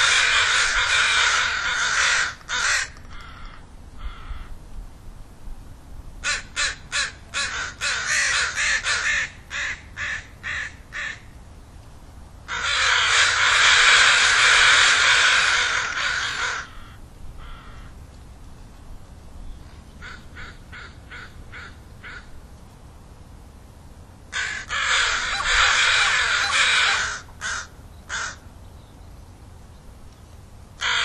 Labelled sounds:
American Crow (Corvus brachyrhynchos)
- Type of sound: call